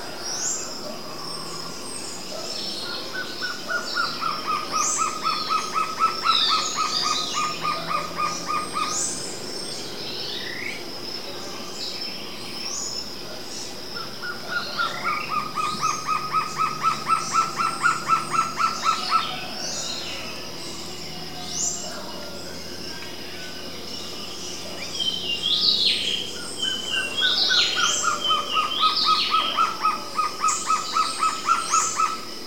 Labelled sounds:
Gartered Trogon (Trogon caligatus)
- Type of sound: song